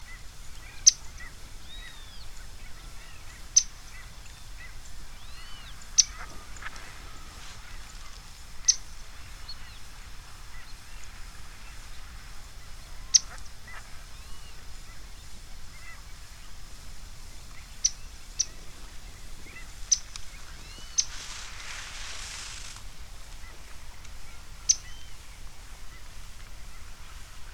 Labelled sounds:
Sooty Tyrannulet (Serpophaga nigricans)
- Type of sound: call
- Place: Taim area, Rio Grande do Sul, Brazil
- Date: 2005-08-07 07:15
- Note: ID certainty 100%. (Archiv. tape 381 side B track 13 seq. A)